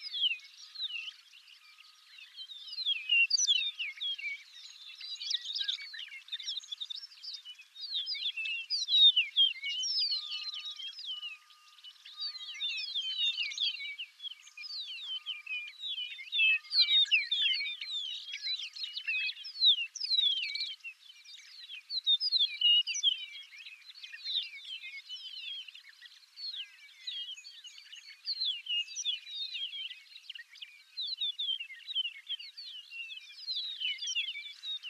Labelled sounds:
Western Meadowlark (Sturnella neglecta)